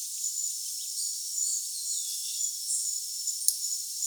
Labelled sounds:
Jamaican Becard (Pachyramphus niger)
- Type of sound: song
- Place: Ecclesdown Road, Portland Parish, Jamaica
- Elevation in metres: 140
- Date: 2018-07-13 07:30